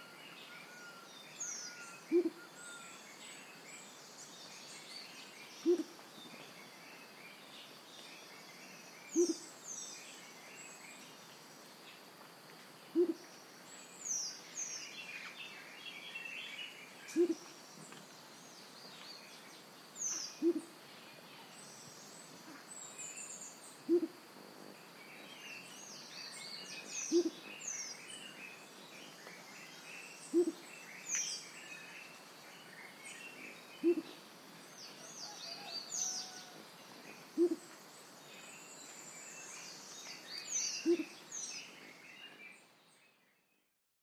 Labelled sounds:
Rufous Motmot (Baryphthengus martii)
- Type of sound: call